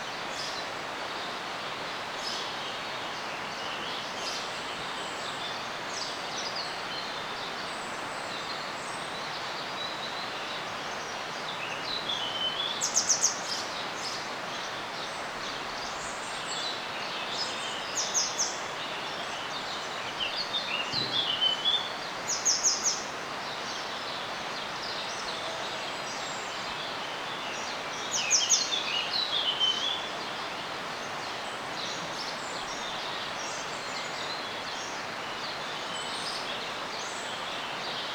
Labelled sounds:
Grey Wagtail (Motacilla cinerea)
- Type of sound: song